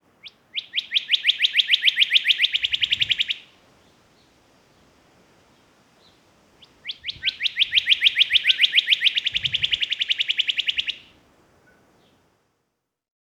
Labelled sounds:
Northern Cardinal (Cardinalis cardinalis)
- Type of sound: song, subsong
- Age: adult
- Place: Toronto, Toronto Division, Ontario, Canada
- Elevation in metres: 120
- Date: 2018-05-16 09:00
- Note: Rode NT2. Tree in backyard